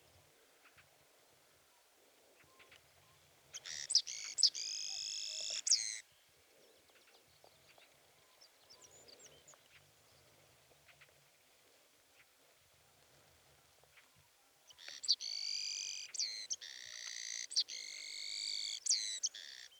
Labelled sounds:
Pechora Pipit (Anthus gustavi)
- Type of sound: song